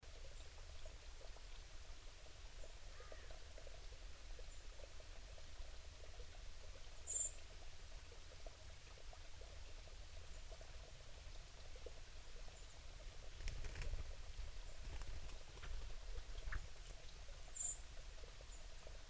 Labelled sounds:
Common Blackbird (Turdus merula)
- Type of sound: call, flight call
- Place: Sierra de Segura (near Don Domingo), Jaén, Andalucía, Spain
- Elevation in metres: 1700
- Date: 2021-11-06
- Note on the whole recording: Recogido mediante grabadora pasiva colocada en un punto donde las aves acuden a beber. el hábitat consiste de pinar abierto de media montaña fuertemente escarpado y con matorral. Por la zona discurre un arroyo en el que diversas especies de pájaros beben y se bañan